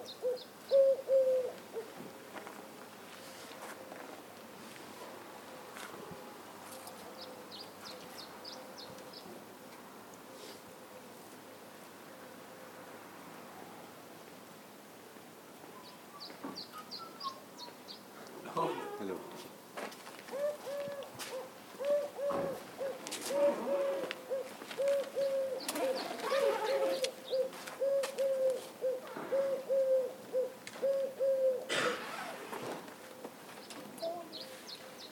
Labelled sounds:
Eurasian Collared Dove (Streptopelia decaocto)
- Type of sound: song